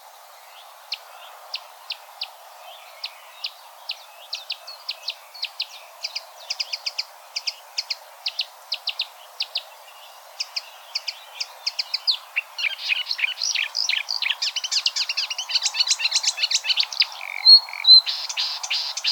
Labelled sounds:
Marsh Warbler (Acrocephalus palustris)
- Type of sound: song